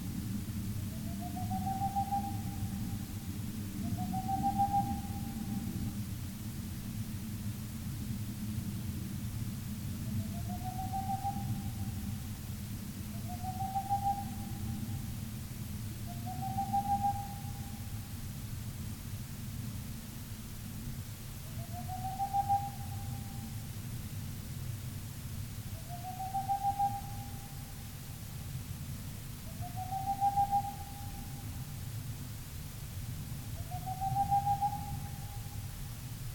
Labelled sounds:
Boreal Owl (Aegolius funereus)
- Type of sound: song